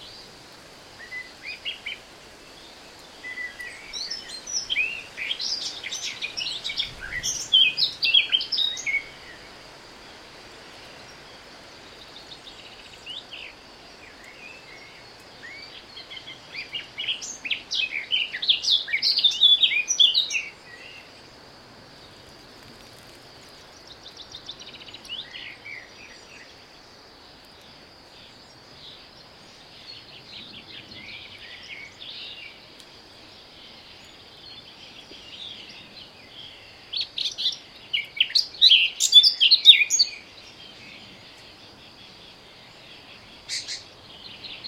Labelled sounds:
Eurasian Blackcap (Sylvia atricapilla)
- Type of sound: song